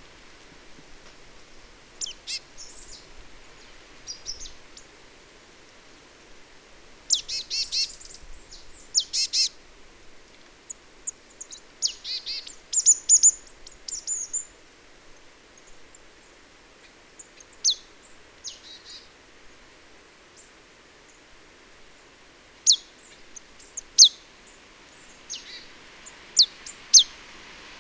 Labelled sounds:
Marsh Tit (Poecile palustris)
- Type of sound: alarm call